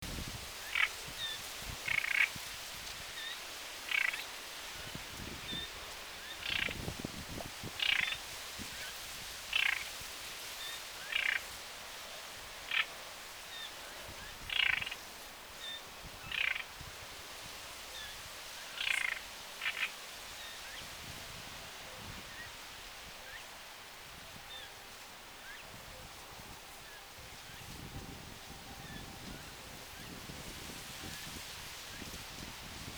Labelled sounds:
Great Reed Warbler (Acrocephalus arundinaceus)
- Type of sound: call
- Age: juvenile
- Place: Balatonlelle, Fonyódi, Somogy County, Hungary
- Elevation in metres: 10
- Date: 2018-05-21 12:30